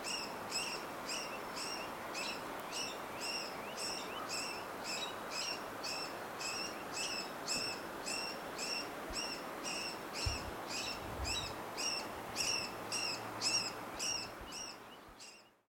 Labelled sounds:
Spotted Sandpiper (Actitis macularius)
- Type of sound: alarm call